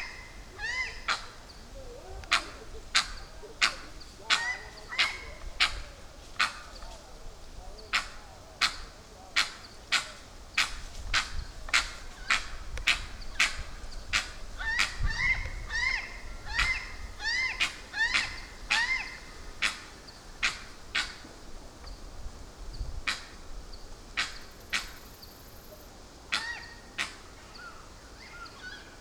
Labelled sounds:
Limpkin (Aramus guarauna)
- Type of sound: alarm call